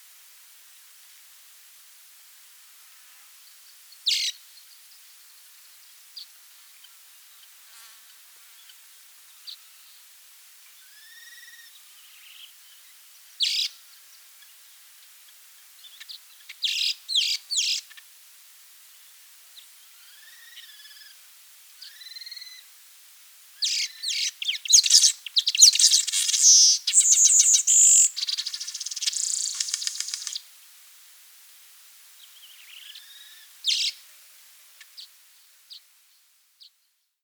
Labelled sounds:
Southern Masked Weaver (Ploceus velatus)
- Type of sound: song